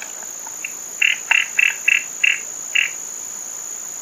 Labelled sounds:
Ochre-faced Tody-Flycatcher (Poecilotriccus plumbeiceps)
- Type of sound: song
- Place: Sede Ornithos, Morretes, Paraná, Brazil
- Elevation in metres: 20
- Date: 2019-04-17 15:01